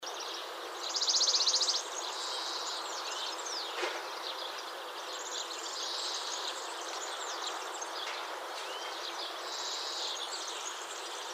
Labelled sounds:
Western Bonelli's Warbler (Phylloscopus bonelli)
- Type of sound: song
- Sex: male
- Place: parque del alamillo, sevilla, andalucía, Spain
- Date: 2015-04-15
- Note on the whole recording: A migrant male. Urban park with natural vegetation and two lagoons. un macho migratorio en descanso. Un gran parque periurbano con dos lagunas y vegetación autóptona